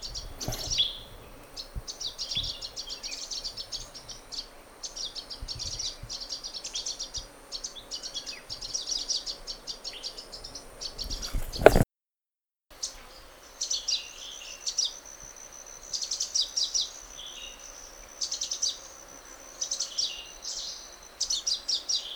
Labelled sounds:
Crimson-backed Sunbird (Leptocoma minima)
- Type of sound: call